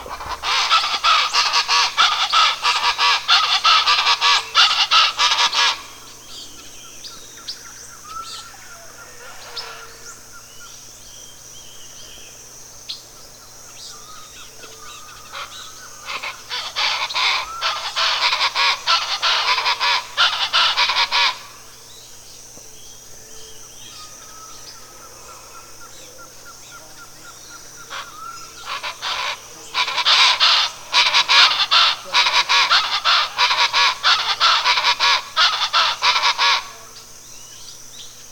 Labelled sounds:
Chaco Chachalaca (Ortalis canicollis)
- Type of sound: call, duet
- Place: Pousada o Pantaneiro, Transpantaneira Hwy., Mato Grosso, Brazil
- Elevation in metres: 110
- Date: 1993-11-17